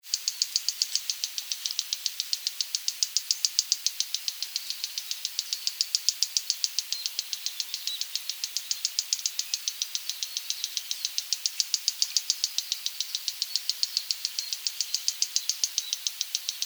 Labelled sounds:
Wren-like Rushbird (Phleocryptes melanops)
- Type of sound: song
- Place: Argentina Reserva Costanera Sur, Buenos Aires, Argentina
- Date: 2004-04-09